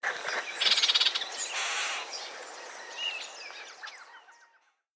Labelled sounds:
Orange-crowned Oriole (Icterus auricapillus)
- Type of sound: call
- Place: Mana Dulce, Cundinamarca, Colombia
- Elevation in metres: 380
- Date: 2018-07-23 07:00